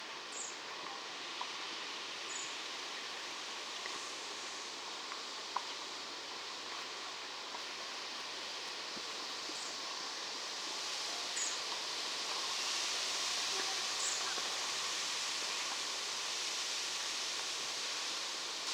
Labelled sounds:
Spotted Flycatcher (Muscicapa striata)
- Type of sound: begging call, call
- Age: juvenile
- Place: Tartu, Tartu City, Tartu maakond, Estonia
- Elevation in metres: 70
- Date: 2020-07-06 21:00